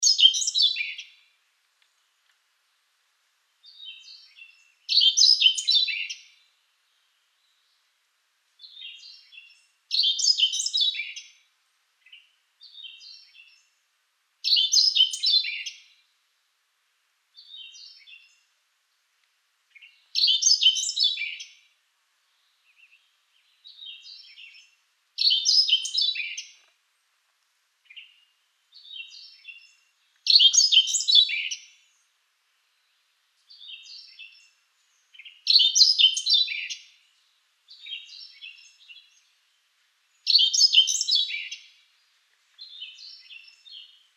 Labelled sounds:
Orange-billed Nightingale-Thrush (Catharus aurantiirostris)
- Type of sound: song
- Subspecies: clarus
- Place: Arroyo Hondo, Km 260 on Carretera 16 west of Yécora, Sonora, Mexico
- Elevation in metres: 1600
- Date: 2013-08-16 14:55